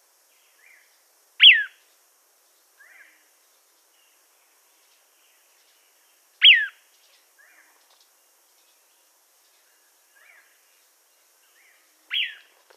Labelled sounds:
Yungas Manakin (Chiroxiphia boliviana)
- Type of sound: call